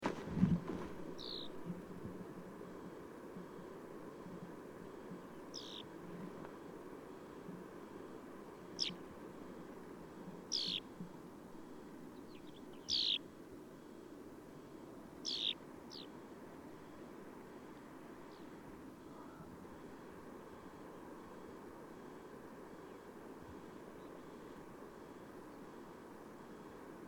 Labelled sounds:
Hume's Short-toed Lark (Calandrella acutirostris)
- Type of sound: call
- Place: Yakawlang, Bamiyan, Afghanistan
- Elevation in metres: 2900
- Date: 2008-06-11 07:00